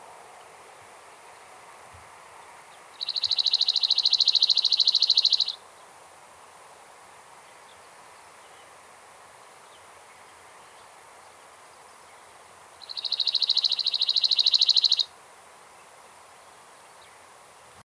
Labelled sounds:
Chipping Sparrow (Spizella passerina)
- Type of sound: song